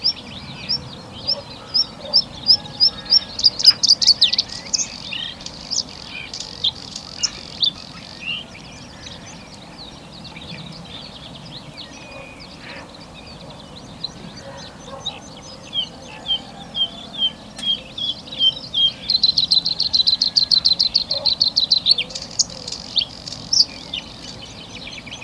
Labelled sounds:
Bluethroat (Luscinia svecica)
- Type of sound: song